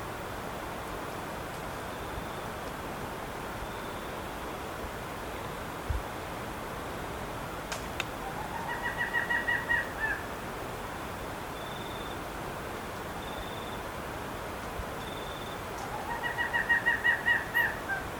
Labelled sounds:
Koepcke's Screech Owl (Megascops koepckeae)
- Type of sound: song